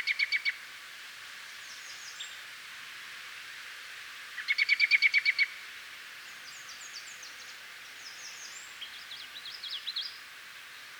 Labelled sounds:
American Robin (Turdus migratorius)
- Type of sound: call